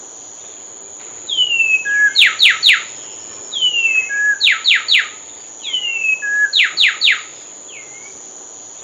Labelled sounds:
Coraya Wren (Pheugopedius coraya)
- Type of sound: call
- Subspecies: griseipectus
- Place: Ecuador Archidona, Napo, Ecuador
- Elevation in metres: 600
- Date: 2013-04-21 12:00